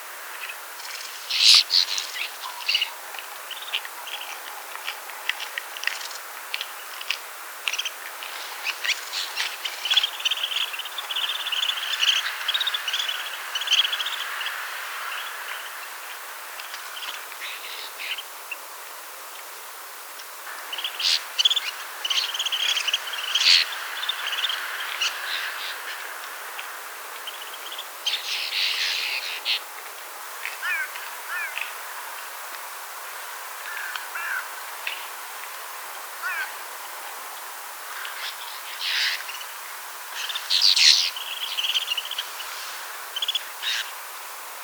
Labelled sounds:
Snow Bunting (Plectrophenax nivalis)
- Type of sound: alarm call, flight call
- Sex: female, male
- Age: adult
- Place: TISNES, TROMSØ, Norway
- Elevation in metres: 0
- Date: 2020-03-27 16:30
- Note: Telinga MK2 parabolic, MixPre3 II Flock of 50+ birds feeding/lifting, very nervous and restless behaviour. 32 bit float file normalized and converted to 24 bit/48Khz and edited further in Audacity